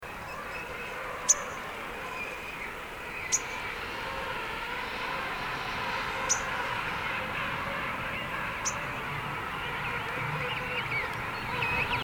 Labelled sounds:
South Georgia Pipit (Anthus antarcticus)
- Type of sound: call
- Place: Salisbury Plain, South Georgia, Antarctica
- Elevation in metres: 0
- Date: 2015-12-24 07:30